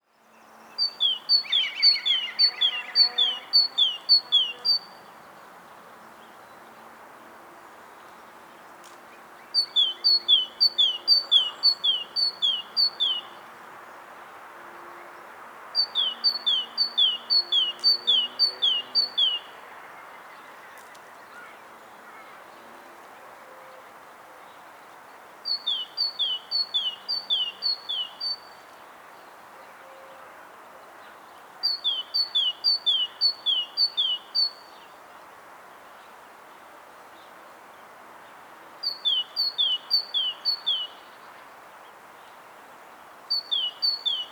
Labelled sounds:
Great Tit (Parus major)
- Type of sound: song
- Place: Albi, Tarn, Occitanie, France
- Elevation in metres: 240
- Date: 2017-02-22 13:55
- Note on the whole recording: Same bird as XC356563. High-pass filtered (1000Hz, 6dB)